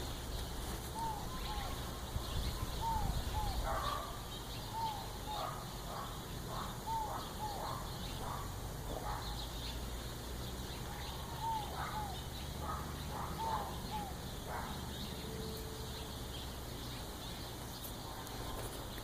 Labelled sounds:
Inca Dove (Columbina inca)
- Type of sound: song
- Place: Deming, Luna County, New Mexico, United States
- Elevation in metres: 1300
- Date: 2015-10-02 12:30
- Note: Inca Dove song, amplified, dog barking in background